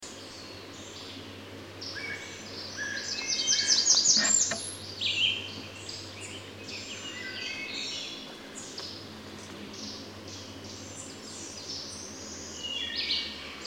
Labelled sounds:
Blackburnian Warbler (Setophaga fusca)
- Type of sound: song
- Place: Holly Springs, Marshall County, Mississippi, United States
- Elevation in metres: 120
- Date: 2016-04-25 10:00
- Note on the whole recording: Heard singing in canopy. mixed pine/hardwood area. actively foraging while singing